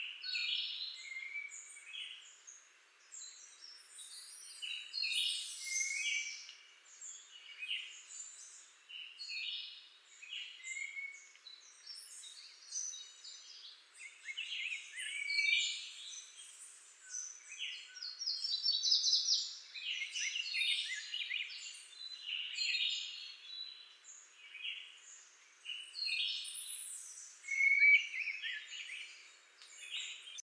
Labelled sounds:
Ruddy-capped Nightingale-Thrush (Catharus frantzii)
- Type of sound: call